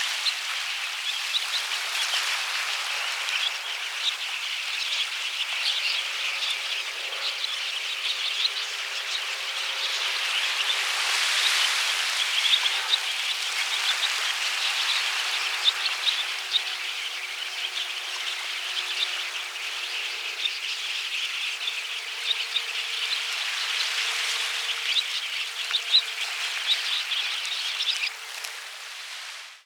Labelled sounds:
Purple Sandpiper (Calidris maritima)
- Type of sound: call